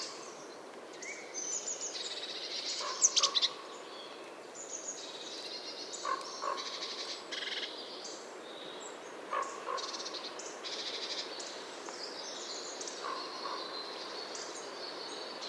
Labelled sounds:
Hawfinch (Coccothraustes coccothraustes)
- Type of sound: call
- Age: adult
- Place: Tyresta National Park, Sweden
- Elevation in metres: 70
- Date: 2021-04-04 09:00
- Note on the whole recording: Calling pair from treetops in breeding habitat